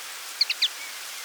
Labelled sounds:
Common Linnet (Linaria cannabina)
- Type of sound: flight call
- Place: Kreisfreie Stadt Frankfurt am Main (near Frankfurt), Darmstadt, Hessen, Germany
- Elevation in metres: 190
- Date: 2023-10-03 12:30